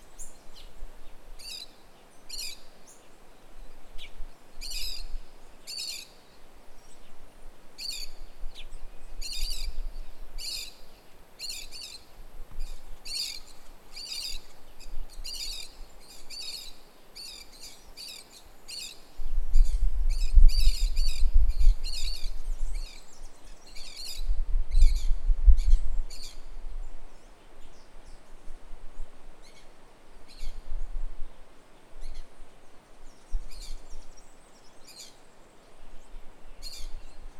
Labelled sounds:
Maroon-tailed Parakeet (Pyrrhura melanura)
- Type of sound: call